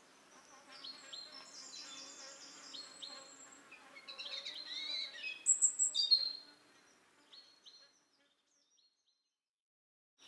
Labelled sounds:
European Robin (Erithacus rubecula)
- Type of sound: song